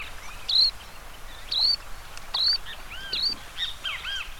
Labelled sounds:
Least Sandpiper (Calidris minutilla)
- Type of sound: call
- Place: Teotitlan, Oaxaca, Mexico
- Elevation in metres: 1500
- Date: 2001-03-12 11:00
- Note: ID certainty 100%. (Archiv. tape 122 side A track 2 seq. B)